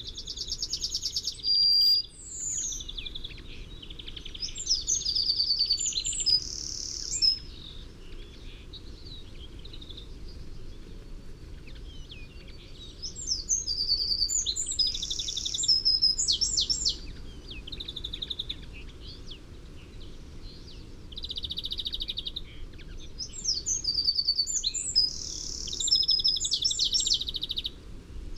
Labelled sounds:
Yellowhammer (Emberiza citrinella)
- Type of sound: song